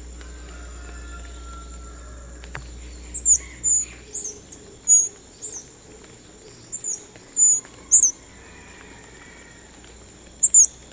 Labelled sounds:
Rufous-tailed Hummingbird (Amazilia tzacatl)
- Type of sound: song